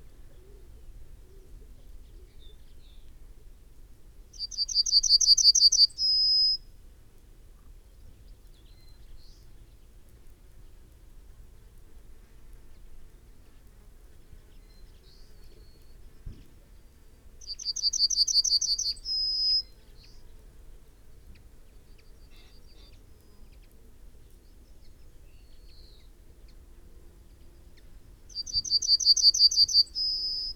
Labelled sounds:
Yellowhammer (Emberiza citrinella)
- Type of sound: song